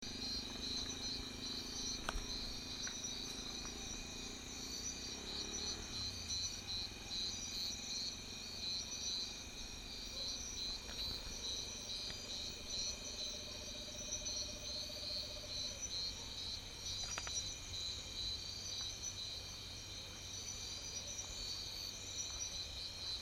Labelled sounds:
Middle American Screech Owl (Megascops guatemalae)
- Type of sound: song
- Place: Santa Cruz de Yojoa, Departamento de Cortés (near village of Santa Elena), Honduras
- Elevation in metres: 700
- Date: 2019-07-05 21:00
- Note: A single song (trill), in response to broadcast of the species' song. Photos and additional cut uploaded to Macaulay Library via eBird